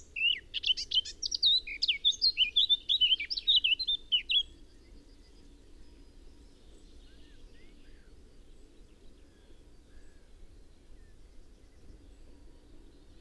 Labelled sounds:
Eurasian Blackcap (Sylvia atricapilla)
- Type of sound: song